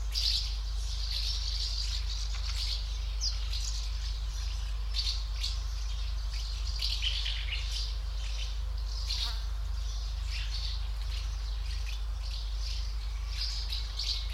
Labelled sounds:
Common House Martin (Delichon urbicum)